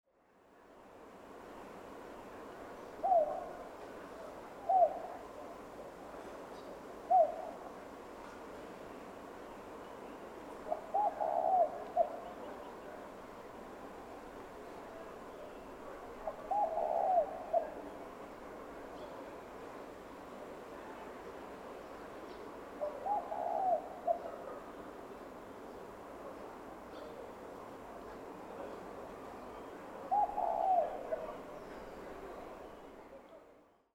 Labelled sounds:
Spotted Dove (Spilopelia chinensis)
- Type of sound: call, song
- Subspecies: chinensis
- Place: Tianlin Community, Shanghai, China
- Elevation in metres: 10
- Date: 2022-06-11 10:52